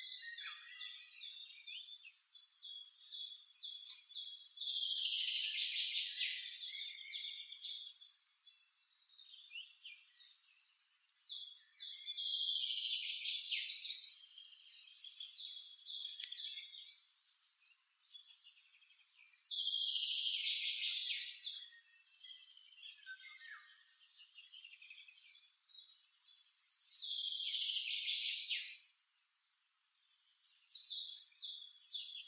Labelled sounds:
Eurasian Treecreeper (Certhia familiaris)
- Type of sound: song